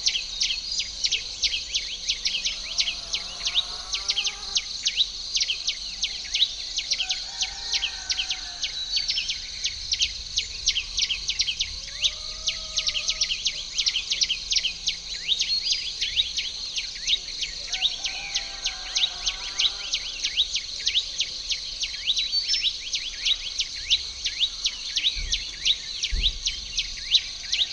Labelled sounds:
Common Tailorbird (Orthotomus sutorius)
- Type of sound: song